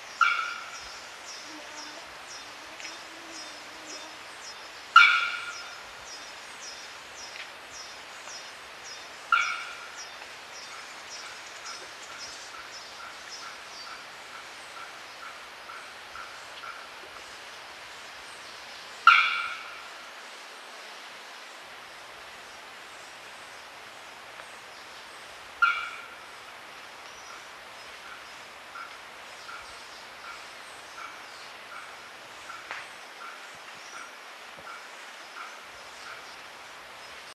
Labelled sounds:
Bearded Bellbird (Procnias averano)